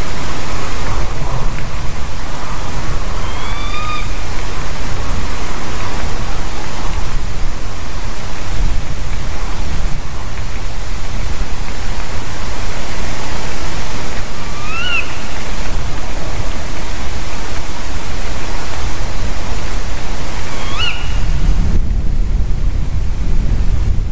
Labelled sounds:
Tawny Owl (Strix aluco)
- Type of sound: call